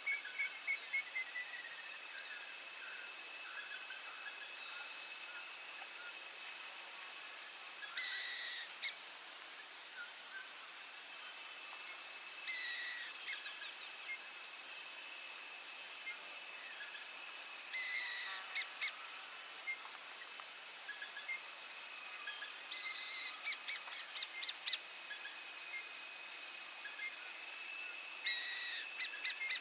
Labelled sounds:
Small-billed Tinamou (Crypturellus parvirostris)
- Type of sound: song